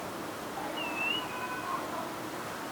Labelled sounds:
Grey Plover (Pluvialis squatarola)
- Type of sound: nocturnal flight call
- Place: Santa Maria, Mato Santo Espírito(near Tavira), Tavira, Faro, Portugal
- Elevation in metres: 30
- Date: 2020-04-04 20:46